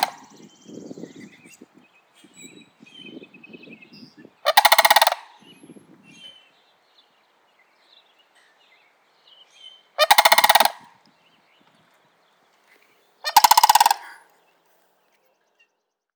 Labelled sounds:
Sandhill Crane (Antigone canadensis)